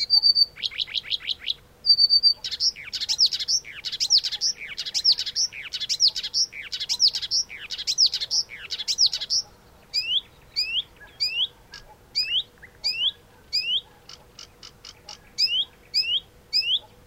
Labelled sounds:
Blyth's Reed Warbler (Acrocephalus dumetorum)
- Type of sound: song